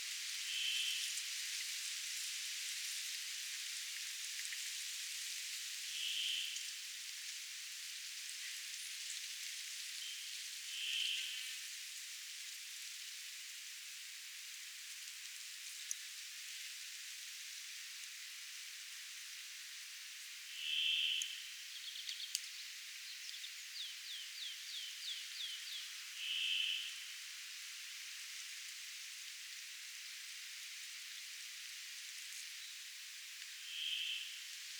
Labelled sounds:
Brambling (Fringilla montifringilla)
- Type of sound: call
- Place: Baikal Ringing Station, Tankhoy, Irkutsk, Russian Federation
- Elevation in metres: 440
- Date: 2018-06-08 12:34